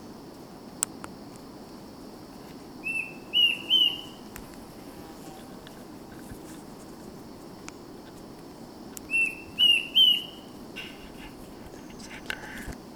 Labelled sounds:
Cundinamarca Antpitta (Grallaria kaestneri)
- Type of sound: song